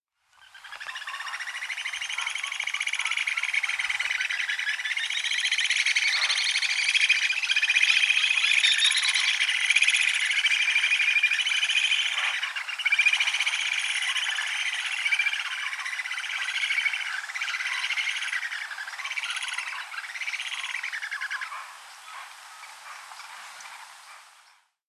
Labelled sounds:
Purus Jacamar (Galbalcyrhynchus purusianus)
- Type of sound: song
- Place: Cocha Camungo, Madre de Dios, Peru
- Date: 2009-07-25 10:30
- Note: ID certainty 100%. (Archiv. tape 544 side A track 116 seq. A)